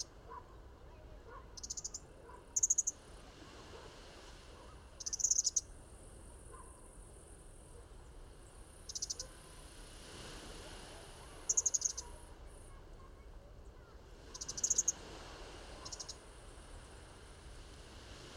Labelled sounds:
Asian Brown Flycatcher (Muscicapa dauurica)
- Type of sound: call